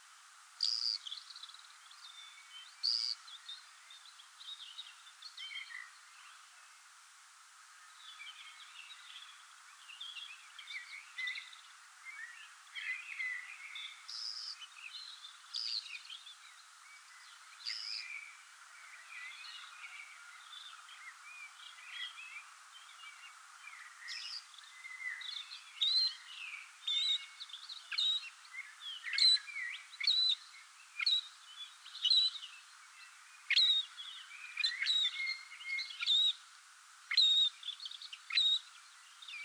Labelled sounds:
Great Grey Shrike (Lanius excubitor)